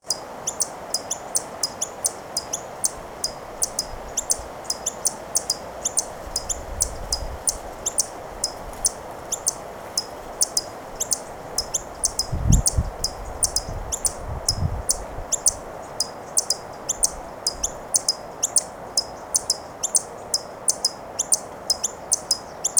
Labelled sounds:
Mexican Violetear (Colibri thalassinus)
- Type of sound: song
- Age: adult
- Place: Localidad Cuarto Dínamo, Mexico
- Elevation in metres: 3100
- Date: 2024-02-11 10:30